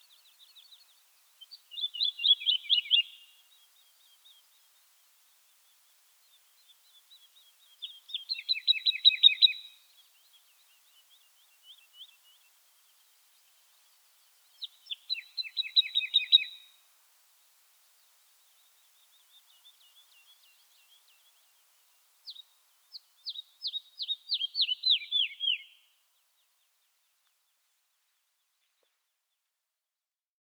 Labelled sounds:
Woodlark (Lullula arborea)
- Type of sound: song